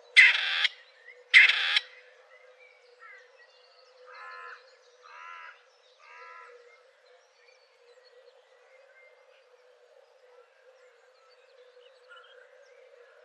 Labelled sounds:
Grey Partridge (Perdix perdix)
- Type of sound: song